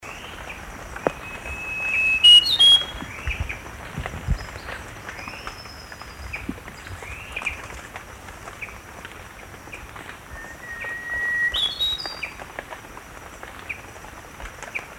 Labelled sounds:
Shade Bush Warbler (Horornis parens)
- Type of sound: song
- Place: Baranaigasi Ridge, Makira, Solomon Islands
- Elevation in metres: 700
- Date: 2006-11-28 14:45
- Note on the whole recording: Tape ref. A 168-171, 175-184